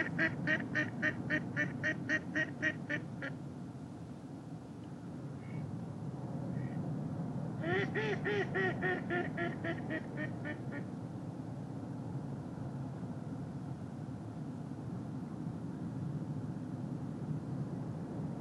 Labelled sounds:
Mallard (Anas platyrhynchos)
- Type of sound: call